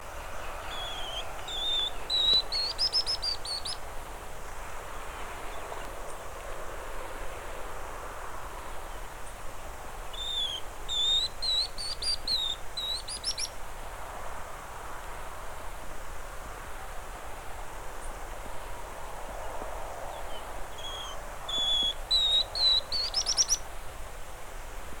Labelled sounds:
Ochre-browed Thistletail (Asthenes coryi)
- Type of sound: song
- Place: Laguna Mucubaji area, Merida, Venezuela
- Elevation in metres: 3400
- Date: 1997-04-18 10:00
- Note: ID certainty 100%. (Archiv. tape 59 side A track 4 seq. B)